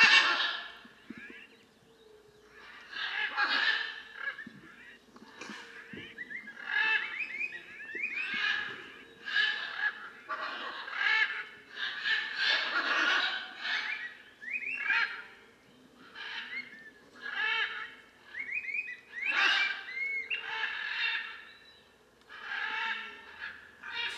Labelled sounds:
Military Macaw (Ara militaris)
- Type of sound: call